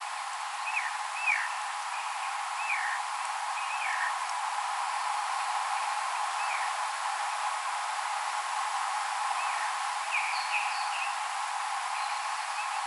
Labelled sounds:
Eurasian Bullfinch (Pyrrhula pyrrhula)
- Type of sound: call
- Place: Augsburg, Bavarian Swabia, Bavaria, Germany
- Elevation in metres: 500
- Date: 2014-03-12 14:00